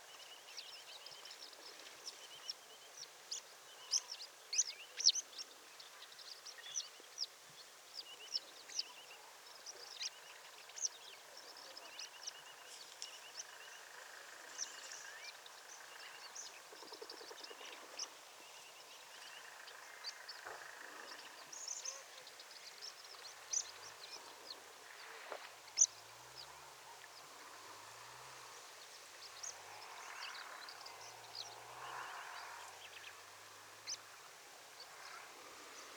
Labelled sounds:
Citrine Wagtail (Motacilla citreola)
- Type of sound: flight call